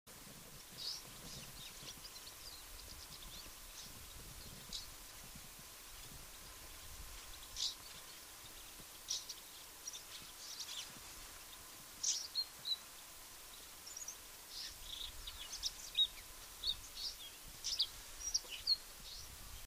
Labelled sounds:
Bluethroat (Luscinia svecica)
- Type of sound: call, song
- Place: brazo del este, sevilla, andalucía, Spain
- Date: 2015-11-13